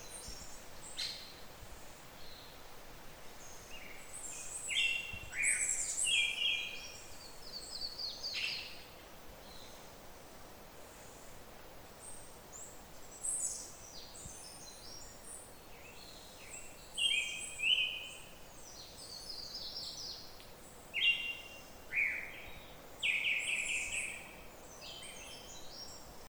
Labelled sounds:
Black Thrush (Turdus infuscatus)
- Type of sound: song